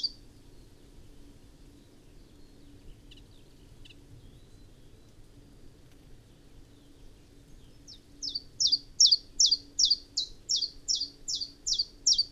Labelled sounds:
Common Chiffchaff (Phylloscopus collybita)
- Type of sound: song